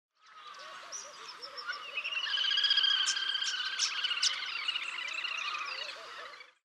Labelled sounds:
Little Grebe (Tachybaptus ruficollis)
- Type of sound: call
- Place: Lake Bishoftu, Ethiopia
- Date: 2015-12-19 7:00